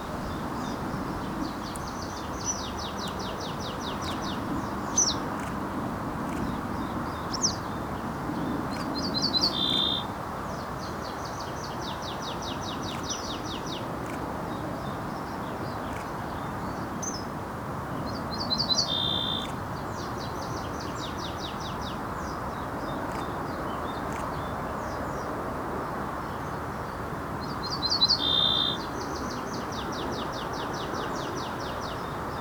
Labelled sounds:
Ortolan Bunting (Emberiza hortulana)
- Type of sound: song